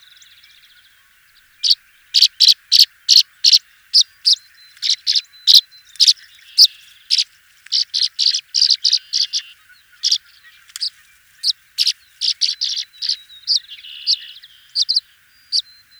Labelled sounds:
Tree Swallow (Tachycineta bicolor)
- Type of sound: song